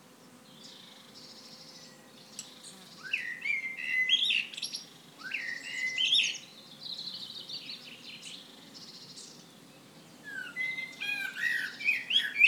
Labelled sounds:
Common Blackbird (Turdus merula)
- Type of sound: song